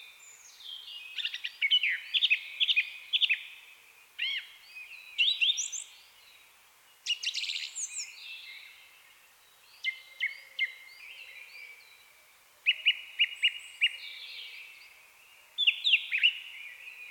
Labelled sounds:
Song Thrush (Turdus philomelos)
- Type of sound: song